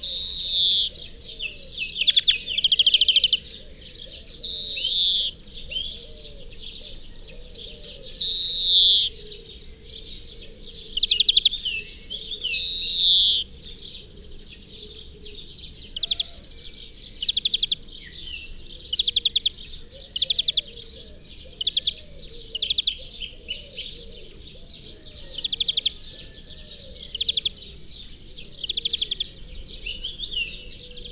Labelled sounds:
European Greenfinch (Chloris chloris)